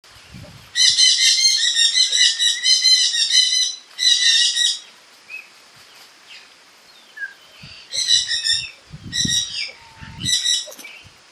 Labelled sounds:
Jandaya Parakeet (Aratinga jandaya)
- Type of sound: song
- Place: Estreito, Maranhão Fazenda Monte pio, Brazil
- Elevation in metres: 240
- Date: 2018-07-12 10:08